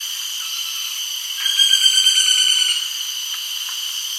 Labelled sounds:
Rufous Woodpecker (Micropternus brachyurus)
- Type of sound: call
- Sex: female, male
- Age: adult
- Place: Pulau Ubin, Singapore
- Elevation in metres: 0
- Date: 2022-09-09 10:30